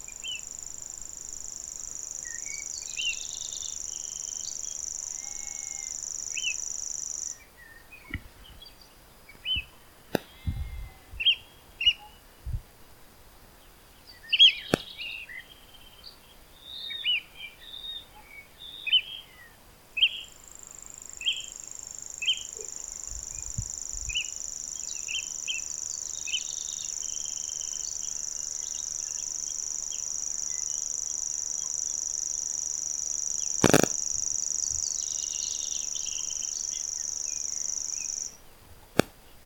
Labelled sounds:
Common Grasshopper Warbler (Locustella naevia)
- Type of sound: song